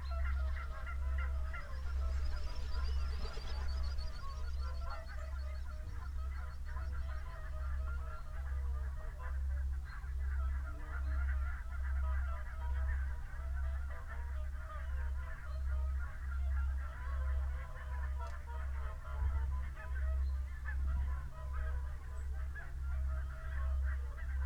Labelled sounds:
Barnacle Goose (Branta leucopsis)